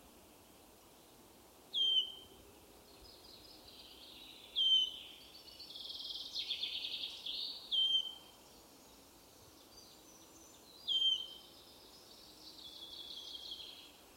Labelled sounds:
Wood Warbler (Phylloscopus sibilatrix)
- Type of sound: call
- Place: Arrondissement de Poitiers (near Ligugé), Vienne, Nouvelle-Aquitaine, France
- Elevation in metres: 120
- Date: 2007-07-07 08:00
- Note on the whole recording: Bois de Givray